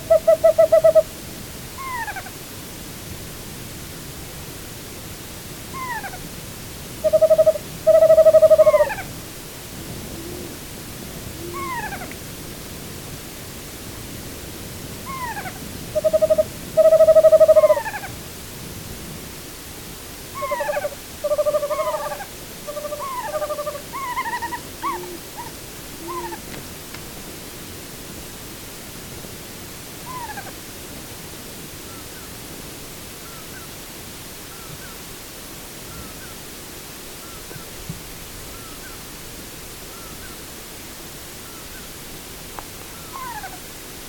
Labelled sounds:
Western Screech Owl (Megascops kennicottii)